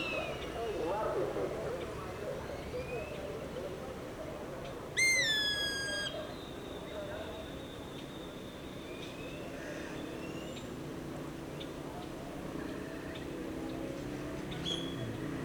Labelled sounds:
Grey Hawk (Buteo plagiatus)